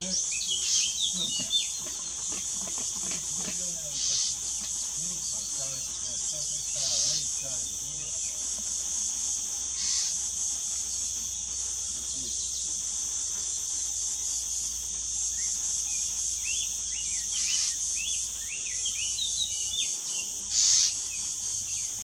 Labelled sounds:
Eurasian Blackcap (Sylvia atricapilla)
- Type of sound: call, song
- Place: Tisbilene, Djemaa Beni Habibi, Wilaya de Jijel, Algeria
- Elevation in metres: 500
- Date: 2017-07-06 07:00
- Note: j'aimerai bien savoir les chants de ces oiseaux